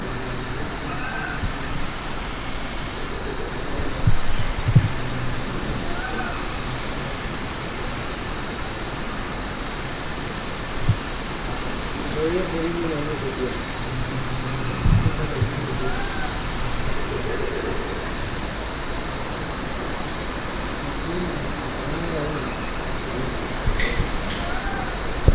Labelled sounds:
Band-bellied Owl (Pulsatrix melanota)
- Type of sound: call, song
- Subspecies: melanota
- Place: Cabañas Yankuam, Zamora-Chinchipe, Ecuador
- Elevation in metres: 900
- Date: 2020-02-01 22:09